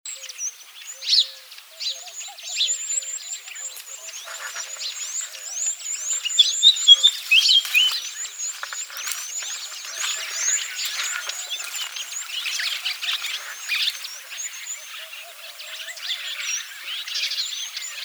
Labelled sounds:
Small Minivet (Pericrocotus cinnamomeus)
- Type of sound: call
- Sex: female, male
- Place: North of Siyana, Rajasthan, India
- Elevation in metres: 280
- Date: 2014-01-17 07:44
- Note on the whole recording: Calls from a flock of perhaps 15 birds